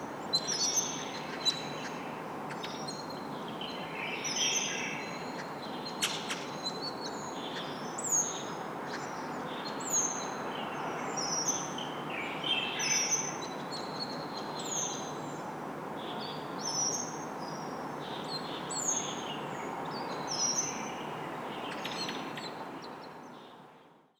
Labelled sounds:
Chinese Blackbird (Turdus mandarinus)